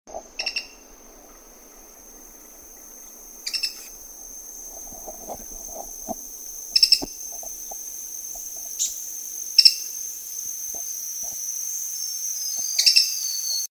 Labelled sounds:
Drab-breasted Bamboo Tyrant (Hemitriccus diops)
- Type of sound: call
- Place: PROCOSARA, PN San Rafael, Paraguay
- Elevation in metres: 300
- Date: 2007-03-17